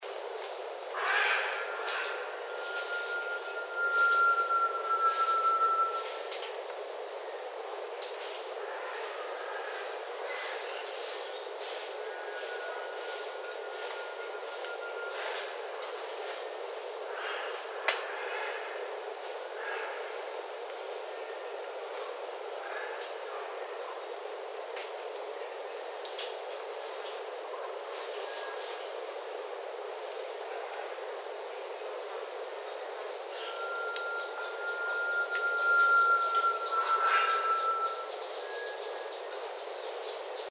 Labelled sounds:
Brazilian Tinamou (Crypturellus strigulosus)
- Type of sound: song
- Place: Pousada Rio Azul, PA, Brazil
- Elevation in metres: 220
- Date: 2007-08-04 17:10